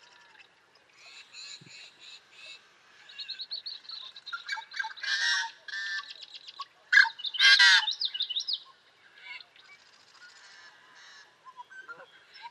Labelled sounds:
Common Yellowthroat (Geothlypis trichas)
- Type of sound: song